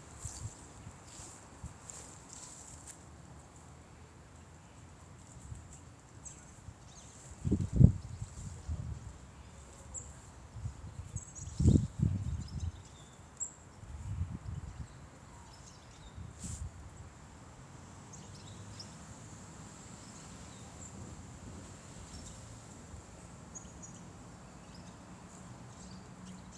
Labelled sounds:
European Goldfinch (Carduelis carduelis)